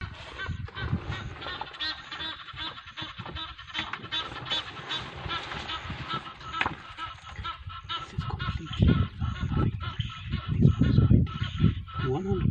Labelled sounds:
Egyptian Goose (Alopochen aegyptiaca)
- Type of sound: call
- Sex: female, male
- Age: adult
- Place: Lake Manyara National Park, Babati, Arusha, Tanzania
- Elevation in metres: 950
- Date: 2022-02-13 11:00
- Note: birds in courtship display chasing each other